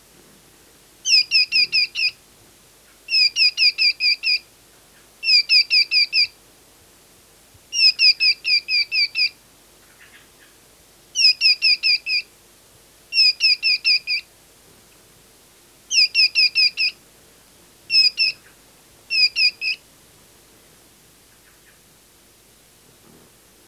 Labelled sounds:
Paramillo Tapaculo (Scytalopus canus)